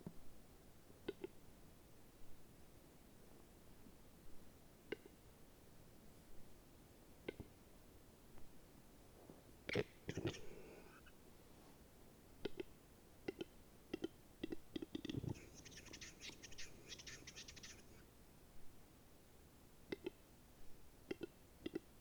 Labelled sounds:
Western Capercaillie (Tetrao urogallus)
- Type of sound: song